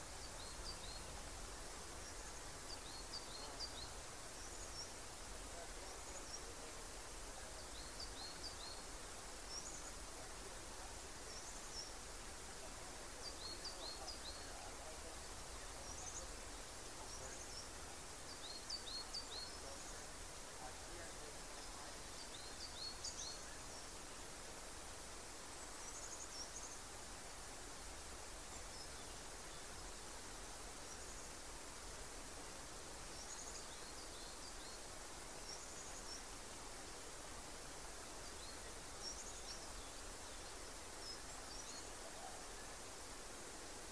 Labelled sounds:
Coal Tit (Periparus ater)